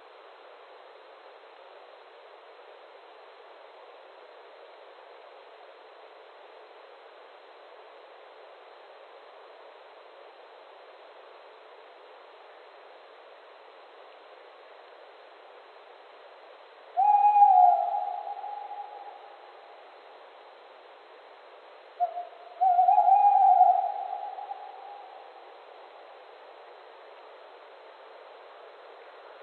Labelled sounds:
Tawny Owl (Strix aluco)
- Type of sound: song